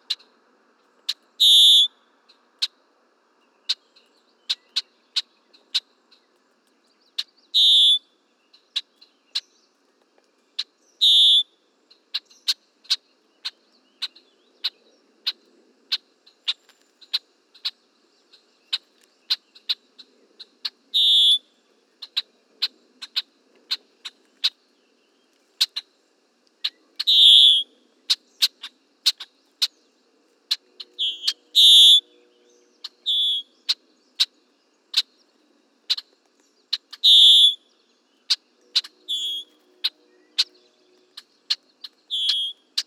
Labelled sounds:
Red-winged Blackbird (Agelaius phoeniceus)